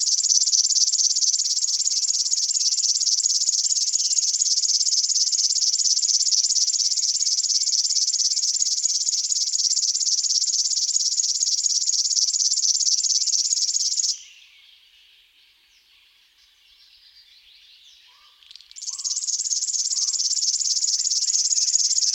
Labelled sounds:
River Warbler (Locustella fluviatilis)
- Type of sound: song